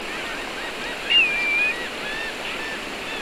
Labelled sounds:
Grey Plover (Pluvialis squatarola)
- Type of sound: call
- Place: Boca del Cielo, Chiapas, Mexico
- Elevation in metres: 0
- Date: 2001-03-17 10:00
- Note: ID certainty 100%. (Archiv. tape 123 side B track 32 seq. A)